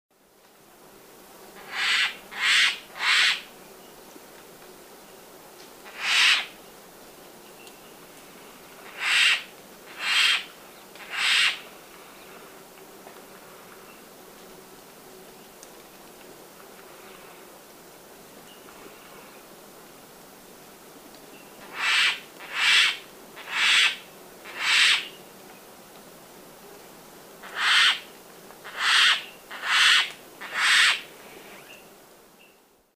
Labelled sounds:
Turquoise Jay (Cyanolyca turcosa)
- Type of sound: calls
- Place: Esmeraldas: Cayapachupa, Cordillera de Toisán, Cotacachi-Cayapas Ecological Reserve, Ecuador
- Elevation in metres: 3300